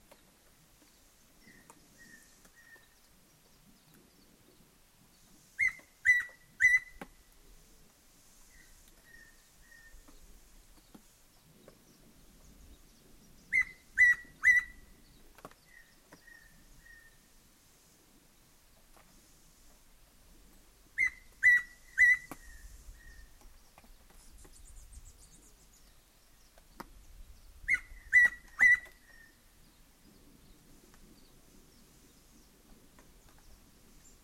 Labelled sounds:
Tawny Antpitta (Grallaria quitensis)
- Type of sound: song
- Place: Reserva Yanacocha, Volcan Pichincha, Pichincha, Ecuador
- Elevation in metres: 3530
- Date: 2011-03-18 6:48
- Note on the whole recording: Natural vocalisation. Distance to mic. 5m. Countersinging with other individuals